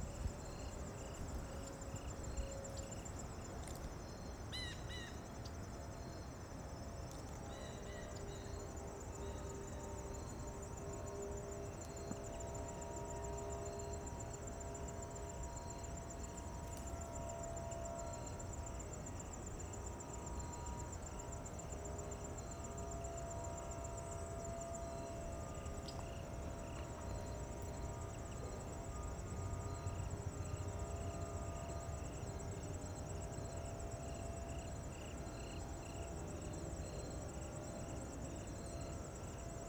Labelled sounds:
Myrtle Warbler (Setophaga coronata)
- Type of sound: flight call